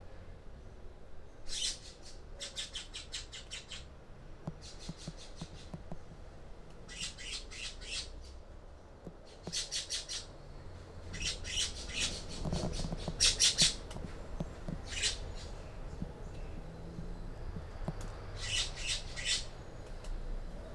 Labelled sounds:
Woodhouse's Scrub Jay (Aphelocoma woodhouseii)
- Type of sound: call, flight call
- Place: Tlalpan (near Ciudad de México), Ciudad de México, Mexico
- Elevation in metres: 2500
- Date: 2016-08-16 08:30